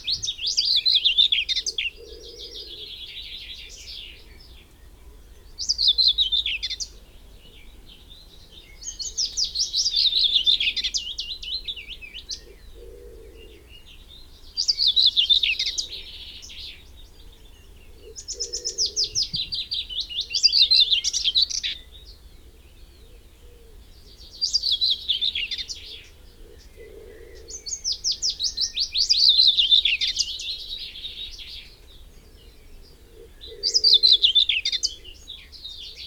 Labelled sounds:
Common Whitethroat (Curruca communis)
- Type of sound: song